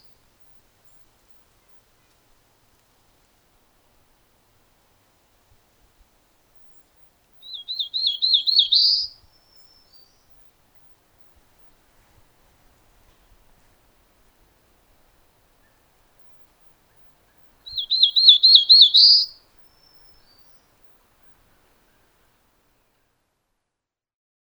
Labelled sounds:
Black-throated Blue Warbler (Setophaga caerulescens)
- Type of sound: song